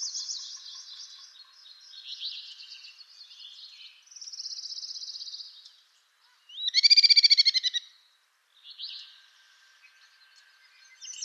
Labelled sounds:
Merlin (Falco columbarius)
- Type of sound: call